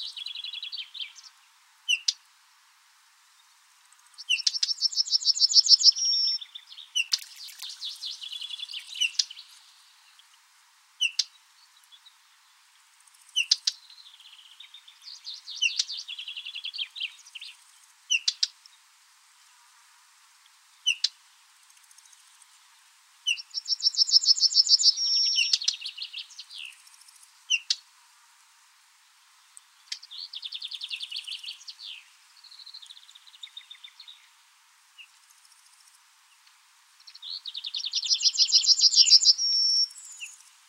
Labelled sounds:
Whinchat (Saxicola rubetra)
- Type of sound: call